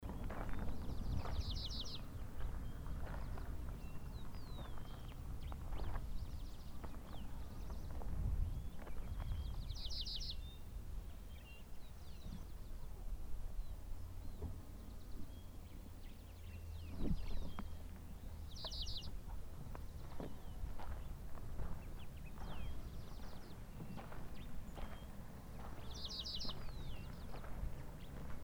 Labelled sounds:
Band-tailed Seedeater (Catamenia analis)
- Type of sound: song
- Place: Rio Seco, Yavi, Jujuy, Argentina
- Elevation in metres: 3500
- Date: 2012-02-14 14:00